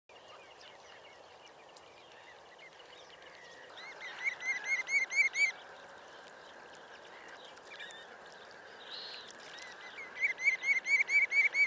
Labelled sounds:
Common Redshank (Tringa totanus)
- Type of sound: call
- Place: Oare, Kent, England, United Kingdom
- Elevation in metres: 0
- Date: 2015-08-07 08:00
- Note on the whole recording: Various calls from high tide roost